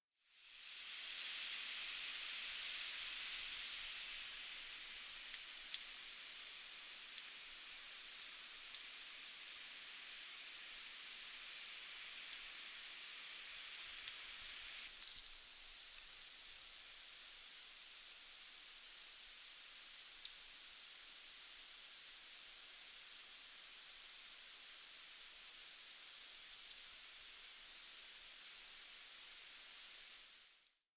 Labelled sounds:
Masked Flowerpiercer (Diglossa cyanea)
- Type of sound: song
- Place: Abra Malaga area, Cuzco, Peru
- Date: 2009-08-01 08:30
- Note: ID certainty 100%. (Archiv. tape 547 side A track 117 seq. A)